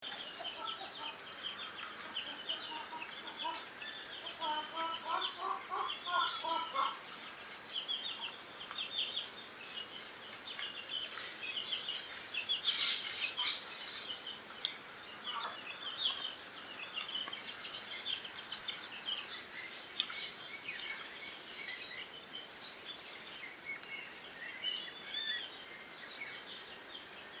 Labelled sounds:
Long-billed Starthroat (Heliomaster longirostris)
- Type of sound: song
- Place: Araguaína, State of Tocantins Campus UFT, Brazil
- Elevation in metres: 260
- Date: 2019-07-19 6:29